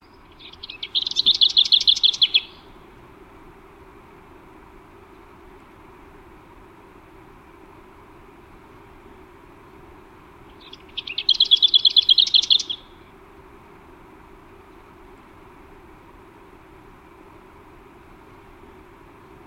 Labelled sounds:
Lesser Whitethroat (Curruca curruca)
- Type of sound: song
- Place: Demirkazık, Çamardı, Nigde, Turkey
- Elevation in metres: 1400
- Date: 2007-05-23 07:00